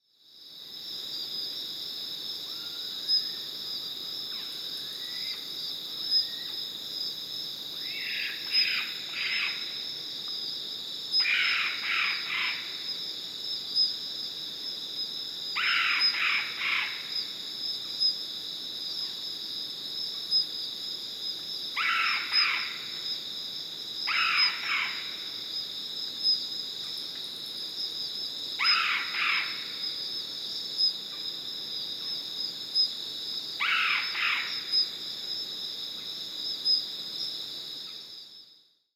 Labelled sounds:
Australian Owlet-nightjar (Aegotheles cristatus)
- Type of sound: song
- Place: Coorongooba campground, Wollemi NP, New South Wales, Australia
- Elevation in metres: 280
- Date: 2019-03-04 22:00